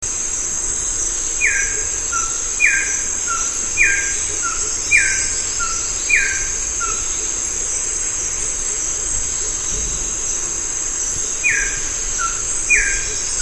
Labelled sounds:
Black-cheeked Ant Tanager (Habia atrimaxillaris)
- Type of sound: Song
- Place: Bosque del Rio Tigre Lodge, Osa Peninsula., Costa Rica
- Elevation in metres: 50
- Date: 2010-04-01 05:19
- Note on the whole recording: Song in the breading season